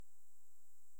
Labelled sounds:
Dark Bush-cricket (Pholidoptera griseoaptera)
- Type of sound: calling song
- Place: Vaals, Vijlen, Groenenweg, Netherlands
- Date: 2017-09-16 00:00